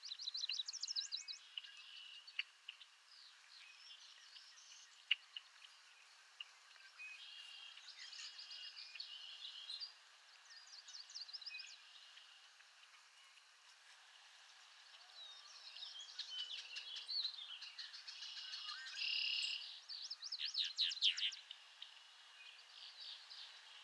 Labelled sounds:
Red-winged Blackbird (Agelaius phoeniceus)